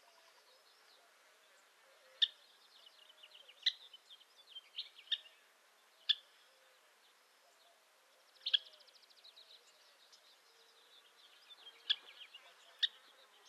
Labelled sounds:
Northern Mockingbird (Mimus polyglottos)
- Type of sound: song